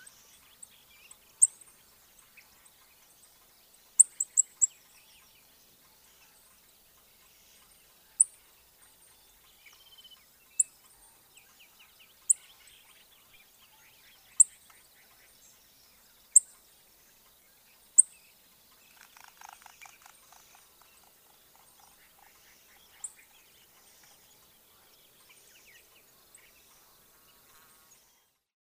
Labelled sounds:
Botteri's Sparrow (Peucaea botterii)
- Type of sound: call